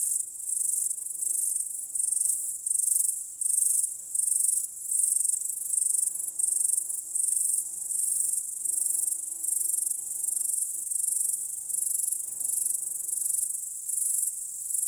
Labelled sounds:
Calabrian Green Bush-cricket (Tettigonia silana)
- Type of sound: calling song
- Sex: male
- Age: adult
- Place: (Basilicata) Lago Ampolina, Italy
- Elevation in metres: 1315
- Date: 2010-06-18 18:43